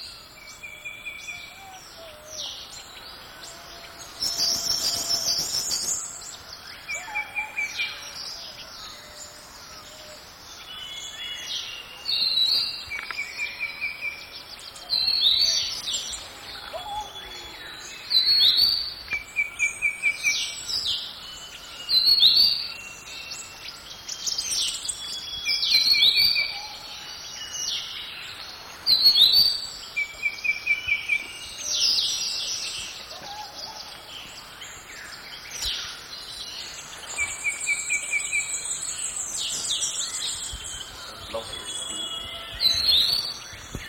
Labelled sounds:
Blyth's Leaf Warbler (Phylloscopus reguloides)
- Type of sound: song
- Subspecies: reguloides
- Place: Lava, Darjeeling, West Bengal, India
- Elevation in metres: 700
- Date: 2003-04-15 08:30
- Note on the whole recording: "do juit dit" is canary flycatcher and the rapid, loud burst at 03 & 14 seconds could be Blyth's Leaf Warbler (Phylloscopus reguloides